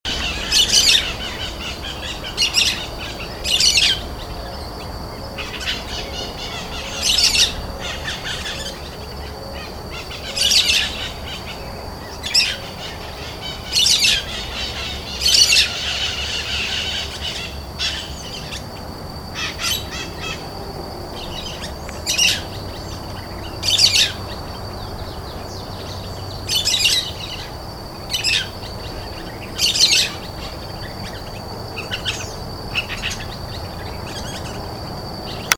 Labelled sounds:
Yellow-chevroned Parakeet (Brotogeris chiriri)
- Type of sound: call
- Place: Lavras, Minas Gerais, Brazil
- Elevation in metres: 800
- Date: 2014-02-25 08:00